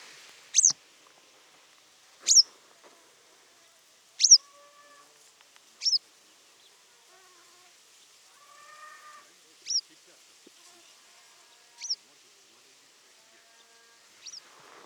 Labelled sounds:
Western Yellow Wagtail (Motacilla flava)
- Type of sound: flight call
- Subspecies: leucocephala
- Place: Zereg, Khovd, Mongolia
- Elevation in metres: 1100
- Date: 2022-09-04 08:30